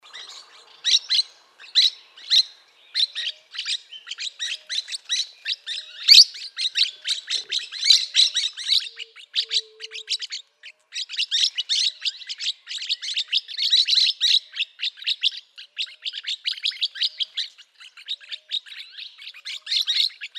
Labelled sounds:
Mexican Parrotlet (Forpus cyanopygius)
- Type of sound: call
- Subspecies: cyanopygius
- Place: Minas Nuevas, Álamos, Sonora, Mexico
- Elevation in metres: 400
- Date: 2018-05-15 05:56
- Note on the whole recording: four birds foraging in a fig tree, noisily on arrival, then much more quietly, with just occasional wingbeats and soft calls; Arroyo Aguamarina; first of two recordings at this tree (second is XC447674)